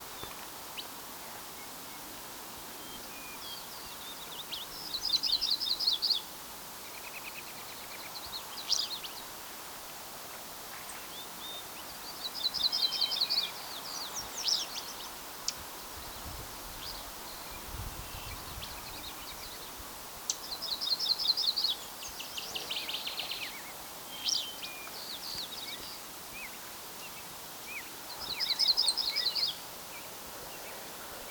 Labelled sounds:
Audubon's Warbler (Setophaga auduboni)
- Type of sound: call, song
- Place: Fire Brand Pass trail, GNP, Glacier County, Montana, United States
- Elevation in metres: 1600
- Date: 2017-06-25 13:32